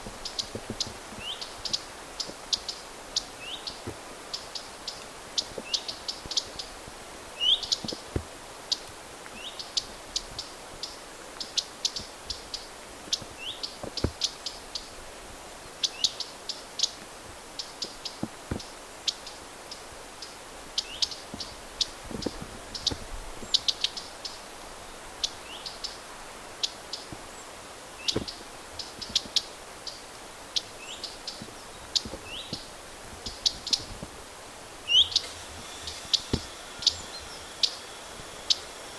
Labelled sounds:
Common Redstart (Phoenicurus phoenicurus)
- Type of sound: call
- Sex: female
- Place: Kuhmo, Kehys-Kainuu, Kainuu, Finland
- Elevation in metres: 220
- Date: 2018-07-17 16:00
- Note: A female jumping around with food in her mouth giving this sound all the tile. When I tried to imitate her sound by whistling she came closer. But not close enough for any good pictures Picture 1